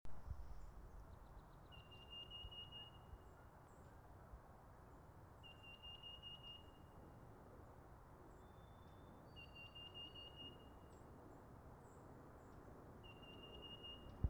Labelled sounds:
Tufted Titmouse (Baeolophus bicolor)
- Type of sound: call
- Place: BARC--Soil Conservation Rd. power line cut (sanctioned groups only), United States
- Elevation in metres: 40
- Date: 2024-01-01 7:10